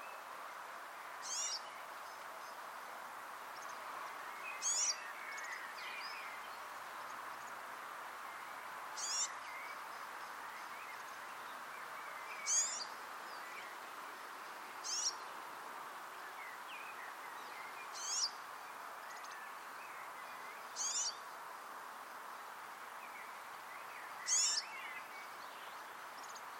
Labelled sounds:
European Serin (Serinus serinus)
- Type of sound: call